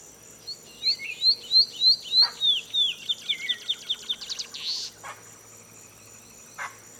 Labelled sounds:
Morelet's Seedeater (Sporophila morelleti)
- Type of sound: song
- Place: Amatique Bay Resort & Marina, Izabal, Guatemala
- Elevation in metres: 10
- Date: 2015-05-17 15:30